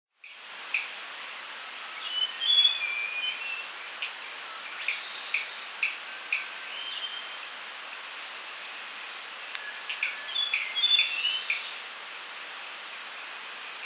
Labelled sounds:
Cockerell's Fantail (Rhipidura cockerelli)
- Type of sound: song
- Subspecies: septentrionalis
- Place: Aiope headwaters, Kunua District, Autonomous Region of Bougainville, Papua New Guinea
- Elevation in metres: 1200
- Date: 2019-10-13 06:50